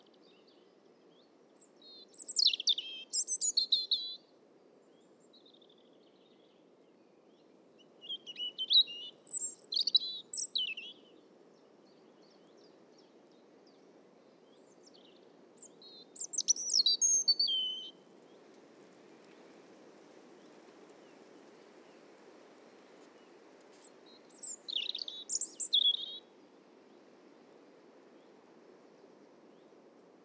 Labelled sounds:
European Robin (Erithacus rubecula)
- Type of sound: song
- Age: adult
- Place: Arrondissement de Rennes (near Paimpont), Ille-et-Vilaine, Brittany, Station biologique de Paimpont (SBP) étang d'en-Haut, France
- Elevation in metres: 160
- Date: 2023-04-15 10:30